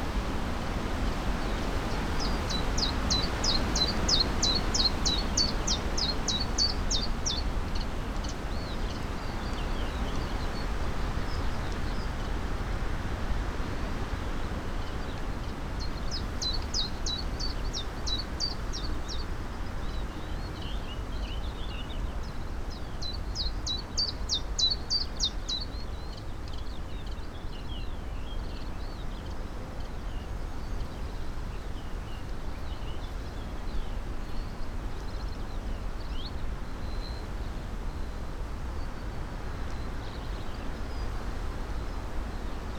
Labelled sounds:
Common Chiffchaff (Phylloscopus collybita)